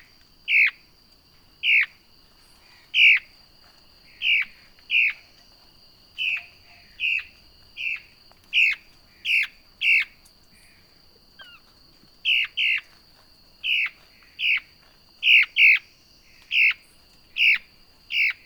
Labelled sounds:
Parker's Antbird (Cercomacroides parkeri)
- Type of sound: call